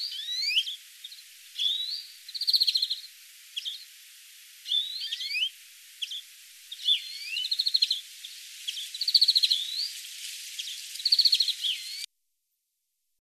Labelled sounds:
European Greenfinch (Chloris chloris)